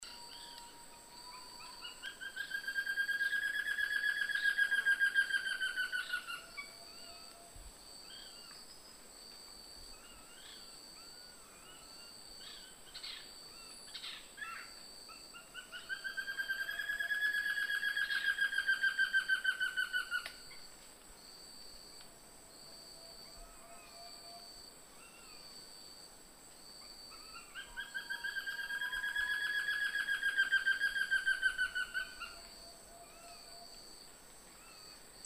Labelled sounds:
Buff-throated Woodcreeper (Xiphorhynchus guttatus)
- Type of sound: song
- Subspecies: connectens
- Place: Almeirim/Pará, Brazil
- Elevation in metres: 80
- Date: 2008-09-19 07:30